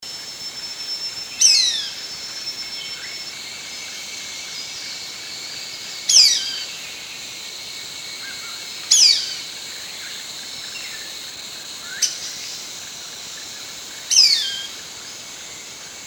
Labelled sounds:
Grey-and-buff Woodpecker (Hemicircus concretus)
- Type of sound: call
- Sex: male
- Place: Sepilok Forest Reserve, Malaysia
- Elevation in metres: 50
- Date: 1982-12-04 12:00
- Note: One male on branch in middle storey of forest